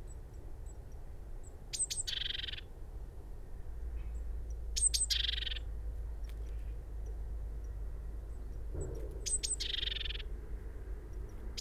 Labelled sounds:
Great Tit (Parus major)
- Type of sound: call